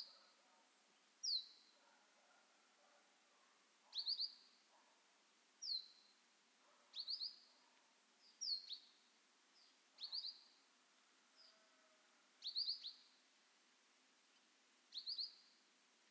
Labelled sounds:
Atlantic Canary (Serinus canaria)
- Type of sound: call